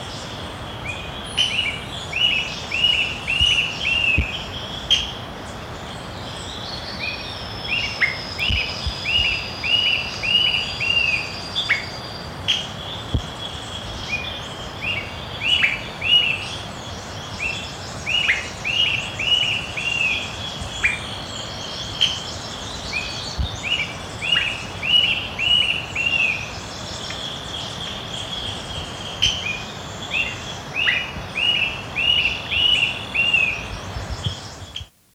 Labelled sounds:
Bright-rumped Attila (Attila spadiceus)
- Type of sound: song